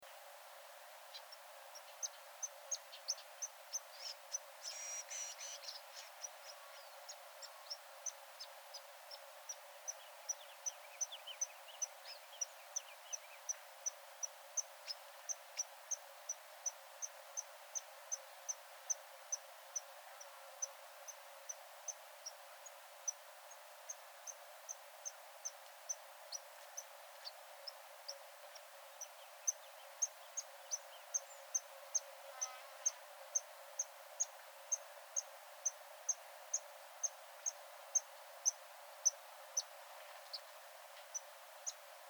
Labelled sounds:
Velvety Black Tyrant (Knipolegus nigerrimus)
- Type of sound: song
- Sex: male
- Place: Agulhas Negras (Puesto de Avanzada), Planalto, PN Itatiaia, Rio de Janeiro, Brazil
- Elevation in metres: 2400
- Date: 2017-02-01 15:00
- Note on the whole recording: An interacting couple perched on a rock. Just the male sang. Spontaneous song